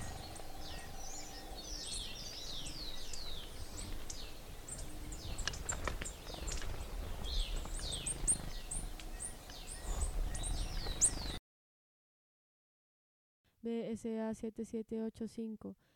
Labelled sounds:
Scarlet-bellied Mountain Tanager (Anisognathus igniventris)